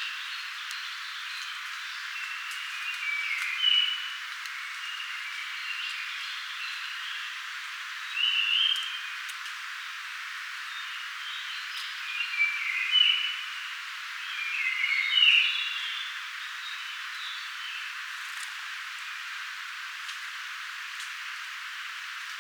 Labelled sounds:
Dapple-throat (Arcanator orostruthus)
- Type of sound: song